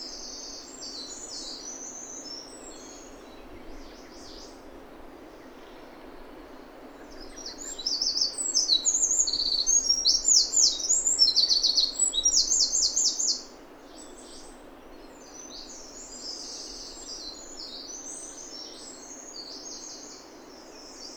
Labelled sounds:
Eurasian Wren (Troglodytes troglodytes)
- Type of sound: song